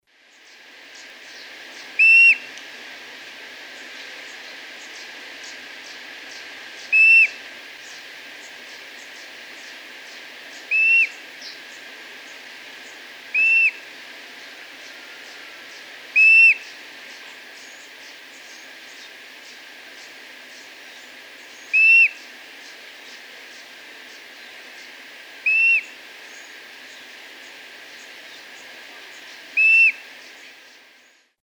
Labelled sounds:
Streak-throated Bush Tyrant (Myiotheretes striaticollis)
- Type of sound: song
- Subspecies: striaticollis
- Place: Pichincha: Tumbaco area, Ecuador
- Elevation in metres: 2300